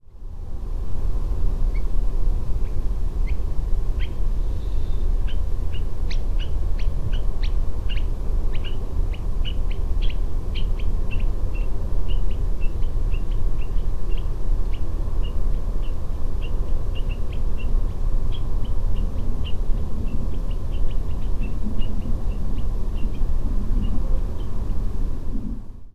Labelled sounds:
Sanderling (Calidris alba)
- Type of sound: nocturnal flight call
- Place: Feuguerolles-Bully (Feuguerolles bourg), Calvados, Normandie, France
- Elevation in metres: 60
- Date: 2023-08-07 05:07